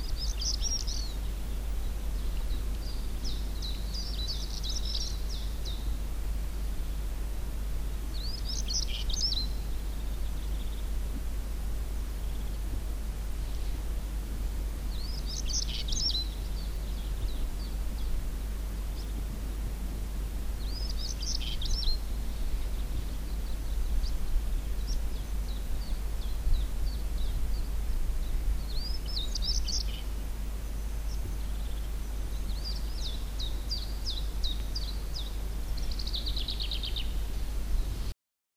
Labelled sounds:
European Stonechat (Saxicola rubicola)
- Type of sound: song